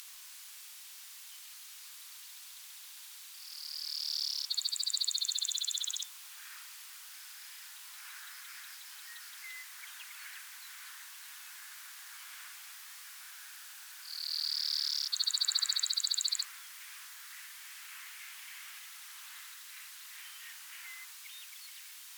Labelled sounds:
Brewer's Sparrow (Spizella breweri)
- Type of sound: song
- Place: I-82, Exit 11, Kittitas County, Washington, United States
- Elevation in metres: 650
- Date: 2022-04-17 08:15